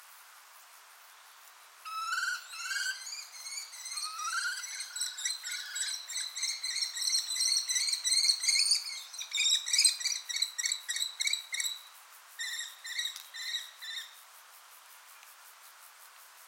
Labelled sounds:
Common Kestrel (Falco tinnunculus)
- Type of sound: call
- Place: Rougon, Alpes-de-Haute-Provence, Provence-Alpes-Côte d'Azur, France
- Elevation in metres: 1100
- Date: 2019-07-05 15:30
- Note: Young birds are in the rock face